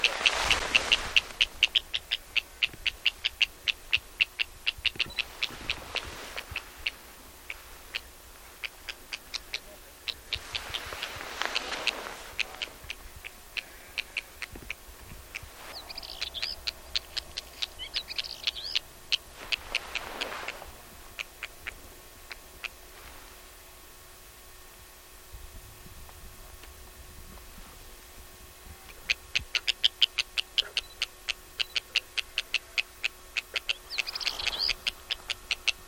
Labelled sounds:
Tibetan Partridge (Perdix hodgsoniae)
- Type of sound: call
- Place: Haixi, Qinghai, China
- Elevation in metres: 3300
- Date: 2014-07-04 08:30